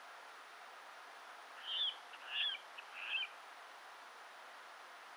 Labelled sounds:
Water Rail (Rallus aquaticus)
- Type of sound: NFC, Nocturnal Flight Call, flight call
- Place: Rochefort, Charente-Maritime, Nouvelle-Aquitaine, France
- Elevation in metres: 0
- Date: 2019-05-16 23:00